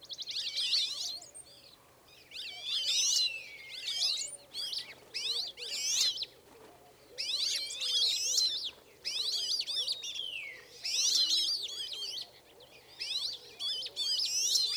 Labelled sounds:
Rock Sparrow (Petronia petronia)
- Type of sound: call